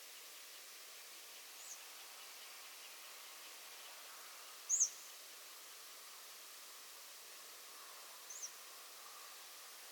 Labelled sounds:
Hawfinch (Coccothraustes coccothraustes)
- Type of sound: nocturnal flight call
- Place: Plaça Vila VNG - Catalunya, Spain
- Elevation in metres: 20
- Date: 2021-10-23 03:04